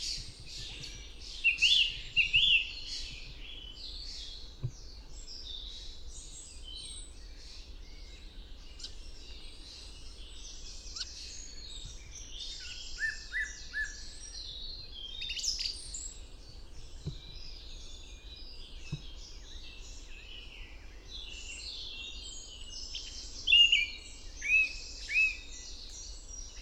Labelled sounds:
Song Thrush (Turdus philomelos)
- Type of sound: imitation, song, mimicry/imitation
- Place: Etang du rupt near La Chapelle-sur-Erdre, Loire-Atlantique, Pays de la Loire, France
- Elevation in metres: 20
- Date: 2022-05-04 08:10